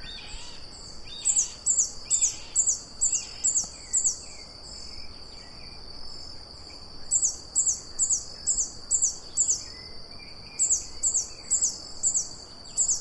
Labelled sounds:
White-chinned Sapphire (Chlorestes cyanus)
- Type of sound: song